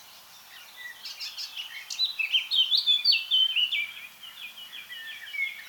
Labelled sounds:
Eurasian Blackcap (Sylvia atricapilla)
- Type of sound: song
- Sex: male
- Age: adult
- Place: Zagreb, City of Zagreb, Croatia
- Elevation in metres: 150
- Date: 2022-04-04 09:15